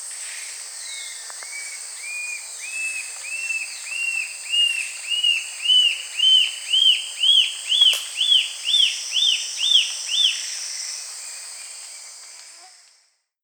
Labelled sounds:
Grey Antwren (Myrmotherula menetriesii)
- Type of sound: song
- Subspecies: pallida
- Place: Sani Lodge, Sucumbíos, Ecuador
- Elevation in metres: 240
- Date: 2019-05-18 09:00